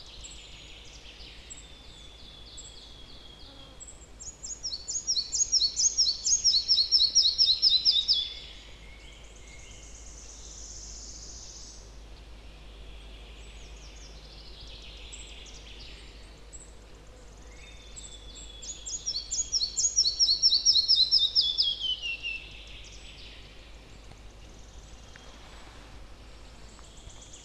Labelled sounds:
Red-breasted Flycatcher (Ficedula parva)
- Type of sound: song
- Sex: male
- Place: Orzechówka, Gmina Goniądz, Mońki County, Podlaskie, Poland
- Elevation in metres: 130
- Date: 2021-05-18 08:00